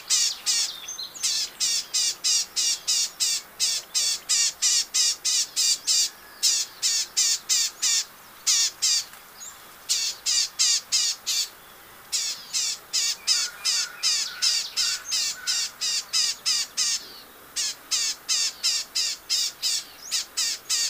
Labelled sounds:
Bell's Vireo (Vireo bellii)
- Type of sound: call